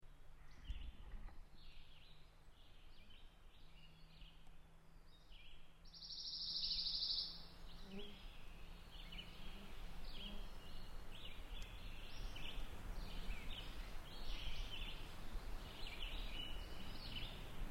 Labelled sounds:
Pine Warbler (Setophaga pinus)
- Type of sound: song
- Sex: male
- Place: Natchaug State Forest, Eastford, Windham County, Connecticut, United States
- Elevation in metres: 170
- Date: 2014-05-30 14:00
- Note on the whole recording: Five meters up in deciduous trees beside park road. Two birds were seen, only one on recording. Day was partly sunny, 65 degrees F